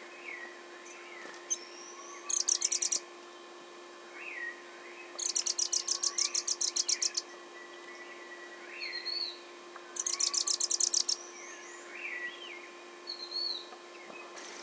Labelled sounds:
Manipur Fulvetta (Fulvetta manipurensis)